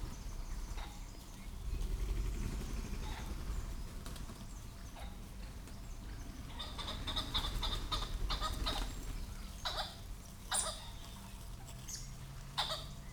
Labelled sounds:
Common Pheasant (Phasianus colchicus)